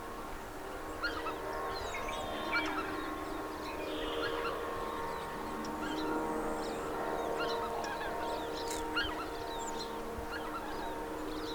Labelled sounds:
Greater White-fronted Goose (Anser albifrons)
- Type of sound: call